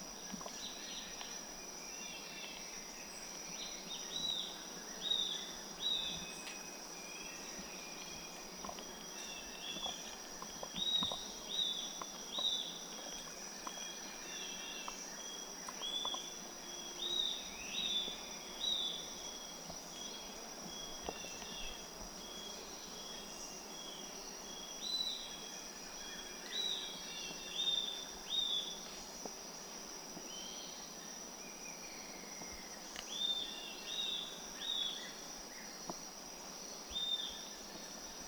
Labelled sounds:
Grey-crowned Flatbill (Tolmomyias poliocephalus)
- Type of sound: song